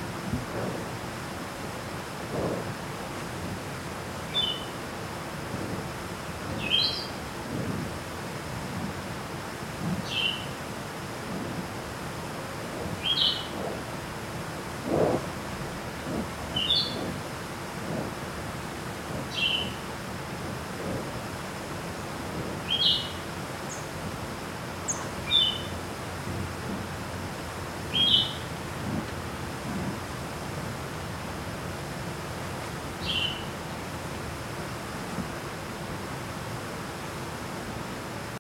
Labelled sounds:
Andean Solitaire (Myadestes ralloides)
- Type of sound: song